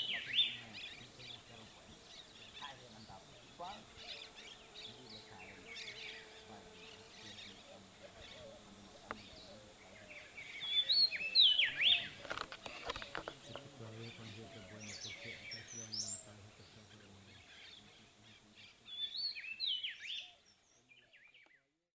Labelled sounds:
Cabanis's Wren (Cantorchilus modestus)
- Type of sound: song